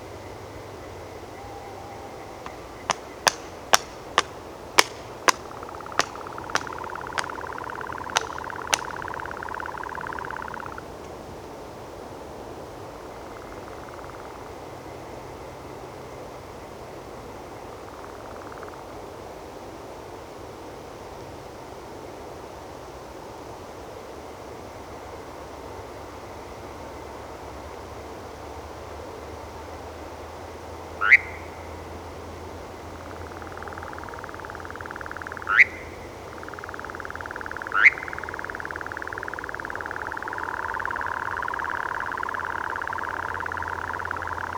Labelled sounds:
European Nightjar (Caprimulgus europaeus)